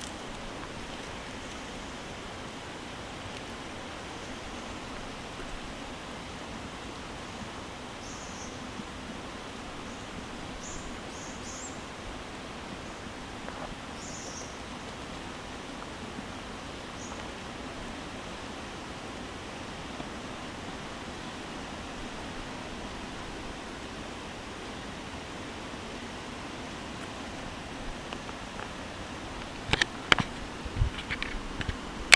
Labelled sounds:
Ultramarine Lorikeet (Vini ultramarina)
- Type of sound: call